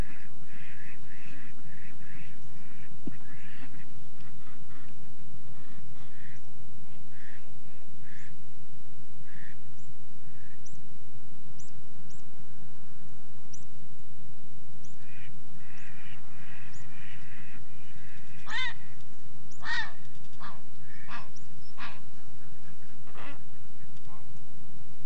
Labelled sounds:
European Rock Pipit (Anthus petrosus)
- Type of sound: flight call
- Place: Carne, Wexford, County Wexford, Ireland
- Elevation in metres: 0
- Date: 2022-09-17 07:00